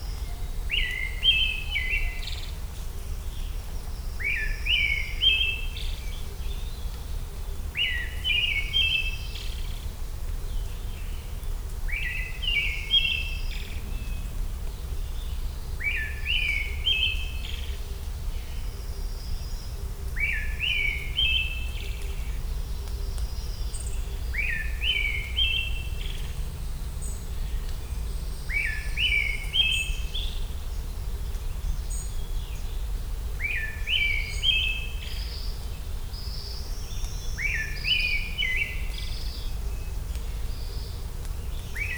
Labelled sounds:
Pale Thrush (Turdus pallidus)
- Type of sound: song